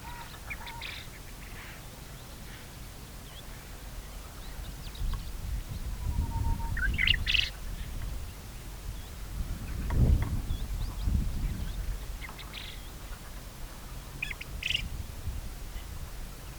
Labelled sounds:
Japanese Quail (Coturnix japonica)
- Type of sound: song